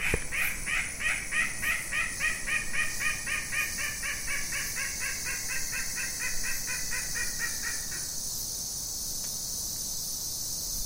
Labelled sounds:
Red-necked Crake (Rallina tricolor)
- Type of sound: call
- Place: Near Desa Mira, East Morotai, Morotai Island, North Maluku, Indonesia
- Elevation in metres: 20
- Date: 2014-07-04 17:43
- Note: Same bird as XC194819, after playback of its own call. Bird not seen, identified by comparison with other xeno-canto recordings. Apparently the first record of Rallina tricolor for Morotai